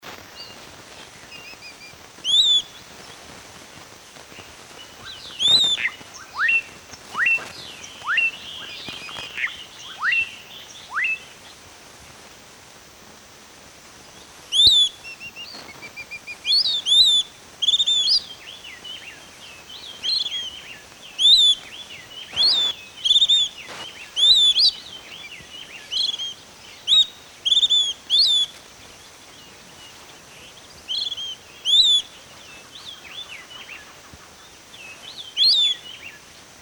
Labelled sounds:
Piratic Flycatcher (Legatus leucophaius)
- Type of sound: call, song
- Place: Belize Cockscomb Basin Jaguar Preserve, Dangriga Prov., Belize
- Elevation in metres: 70
- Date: 1994-03-15